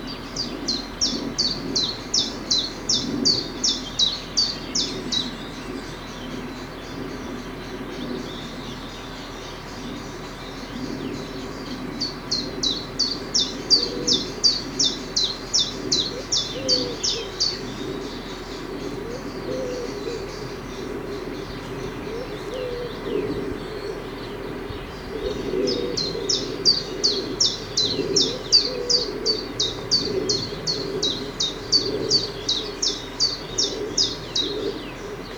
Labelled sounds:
Common Chiffchaff (Phylloscopus collybita)
- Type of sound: song